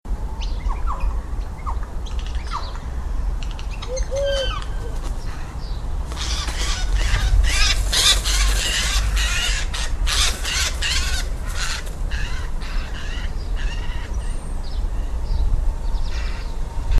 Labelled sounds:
Eurasian Jay (Garrulus glandarius)
- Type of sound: alarm call, call
- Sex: female, male
- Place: Colina do Sagrado Coração de Jesus, São Vicente (near Braga), Braga, Braga, Portugal
- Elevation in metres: 220
- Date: 2018-04-20 09:35
- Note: Male and Female Struggling